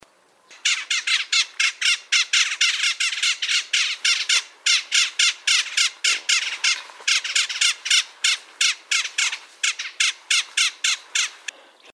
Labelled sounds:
Rufous Wren (Cinnycerthia unirufa)
- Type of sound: Call
- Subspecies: unirufa
- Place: Colombia Montaña del Oso, Chía, Cundinamarca, Colombia
- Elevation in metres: 3156
- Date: 2012-04-11 09:51